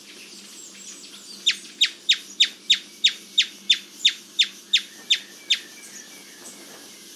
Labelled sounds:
Sombre Hummingbird (Eupetomena cirrochloris)
- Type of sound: call
- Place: RPPN Serra Bonita, Camacan, Bahia., Brazil
- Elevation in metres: 850
- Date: 2017-03-25 09:00